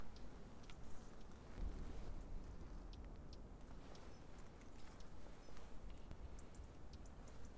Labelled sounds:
Dusky Warbler (Phylloscopus fuscatus)
- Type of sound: call
- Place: Carolles, Manche, Normandie, France
- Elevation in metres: 40
- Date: 2020-11-16 09:30